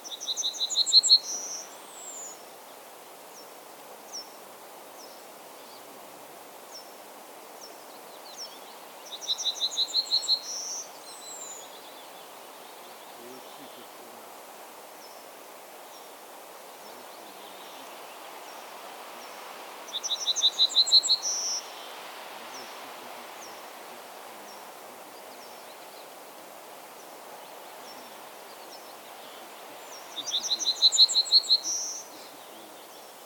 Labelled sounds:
Yellowhammer (Emberiza citrinella)
- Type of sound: song